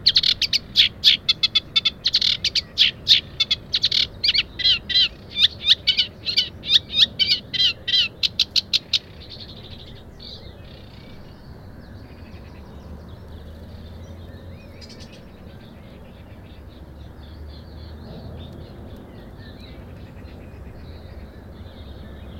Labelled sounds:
Eurasian Reed Warbler (Acrocephalus scirpaceus)
- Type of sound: song